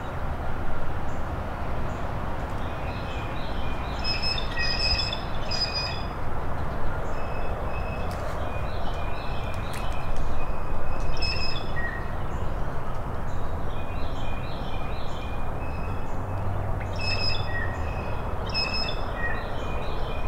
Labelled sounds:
Blue Jay (Cyanocitta cristata)
- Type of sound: call